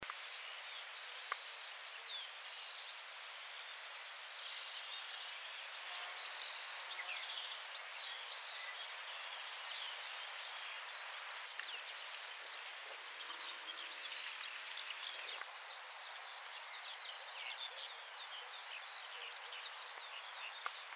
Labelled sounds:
Yellowhammer (Emberiza citrinella)
- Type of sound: song
- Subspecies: citrinella
- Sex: male
- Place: nr Upper Lodge Wood, Stanmer Park area, Brighton, United Kingdom
- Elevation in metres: 140
- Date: 2020-05-28 08:08